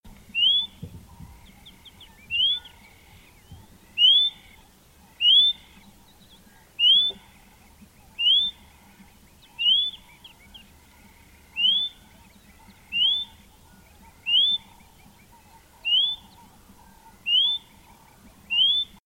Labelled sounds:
Ant-eating Chat (Myrmecocichla formicivora)
- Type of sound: call
- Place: Grahamstown, Western District, Eastern Cape, South Africa
- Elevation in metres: 550
- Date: 2015-08-15 09:00
- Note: Bird seen perched on a shrub whistling and cocking the tail every now and again. Early spring and calm morning